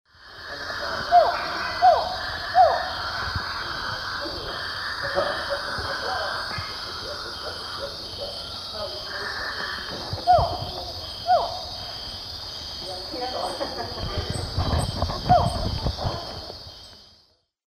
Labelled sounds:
Tawny-bellied Screech Owl (Megascops watsonii)
- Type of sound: call
- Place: Orellana: 'Tiputini Biodiversity Station', Ecuador
- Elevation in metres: 235